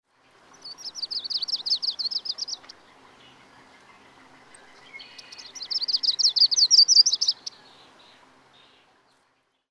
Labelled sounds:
Myrtle Warbler (Setophaga coronata)
- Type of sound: song
- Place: Boulder, Boulder County, Colorado, United States
- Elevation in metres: 1600
- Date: 2009-05-07 10:30